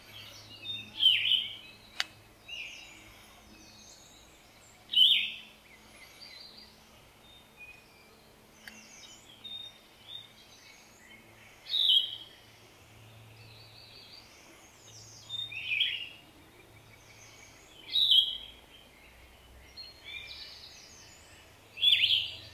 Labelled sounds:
Yellow-throated Vireo (Vireo flavifrons)
- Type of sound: song
- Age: adult
- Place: Miami Township (near North Bend), Hamilton County, Ohio, United States
- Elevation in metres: 160
- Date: 2021-04-30 11:01
- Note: Bird singing unobtrusively from about mid-levels of deciduous tree